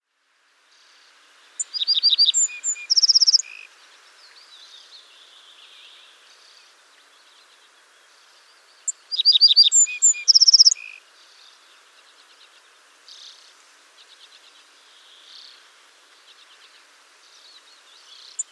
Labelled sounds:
Little Bunting (Emberiza pusilla)
- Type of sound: song
- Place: Kolari, Tunturi Lapland, Lapland, Finland
- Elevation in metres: 180
- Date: 2017-06-18 06:00